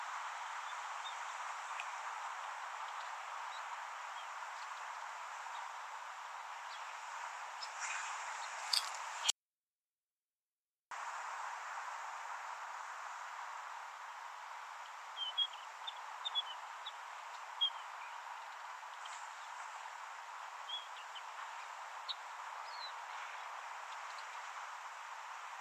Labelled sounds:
Desert Wheatear (Oenanthe deserti)
- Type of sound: call, song
- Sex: male
- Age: adult
- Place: Castel Volturno, Provincia di Caserta, Campania, Italy
- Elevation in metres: 0
- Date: 2020-01-13 12:00